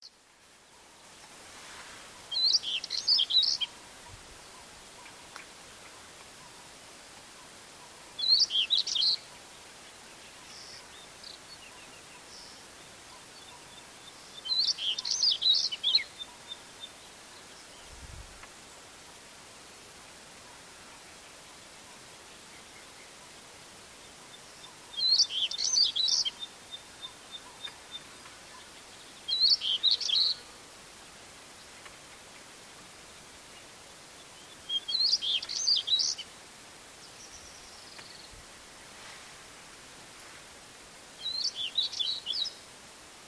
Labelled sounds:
African Stonechat (Saxicola torquatus)
- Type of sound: call
- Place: Graaff-Reinet, Western District, Eastern Cape, South Africa
- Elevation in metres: 800
- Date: 2017-11-30 08:30